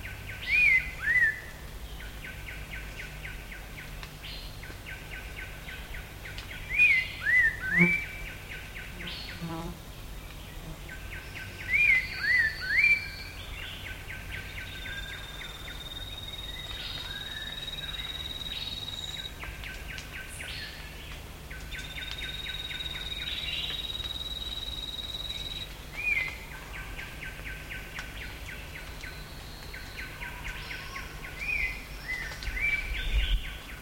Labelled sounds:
Abbott's Babbler (Malacocincla abbotti)
- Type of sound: song